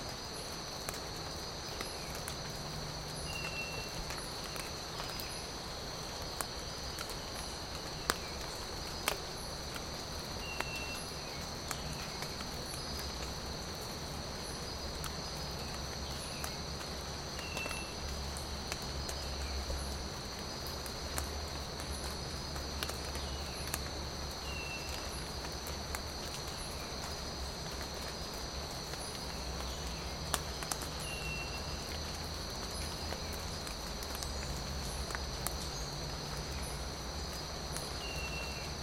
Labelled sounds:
Southern Nightingale-Wren (Microcerculus marginatus)
- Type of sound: song